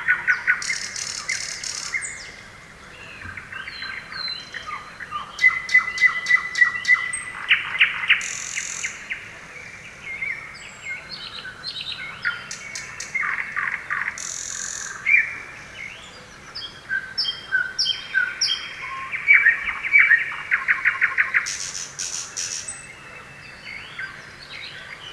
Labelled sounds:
Thrush Nightingale (Luscinia luscinia)
- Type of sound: song